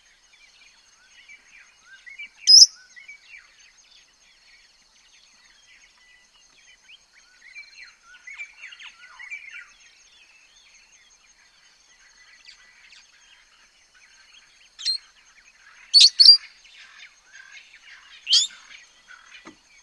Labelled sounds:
Meyer's Parrot (Poicephalus meyeri)
- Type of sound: call